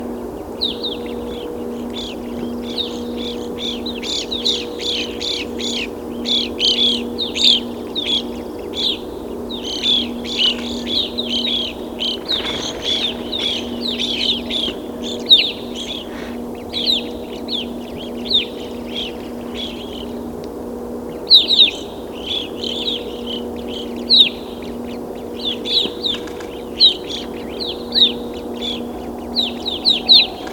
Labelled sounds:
Evening Grosbeak (Hesperiphona vespertina)
- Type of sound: call, flight call
- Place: Morgan Road, near Hixon, Cariboo, British Columbia, Canada
- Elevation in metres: 700
- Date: 2019-03-30 08:52
- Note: Flock of about 35 evening grosbeaks recorded in an area where the birds were eating grit along a road. Equipment: Sony PCM-M10, Sennheiser ME62, and a Telinga 22 inch parabola hand-held